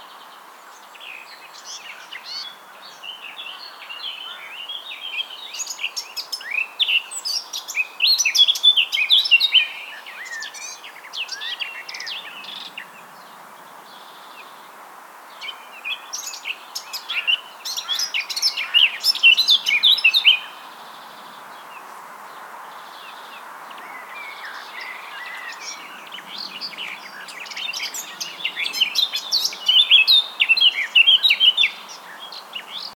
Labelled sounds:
Eurasian Blackcap (Sylvia atricapilla)
- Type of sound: song